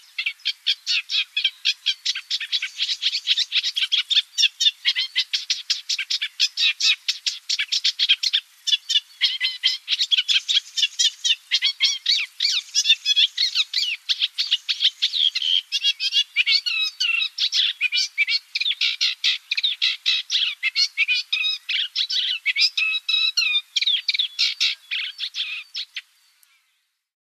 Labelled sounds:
Eurasian Reed Warbler (Acrocephalus scirpaceus)
- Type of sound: song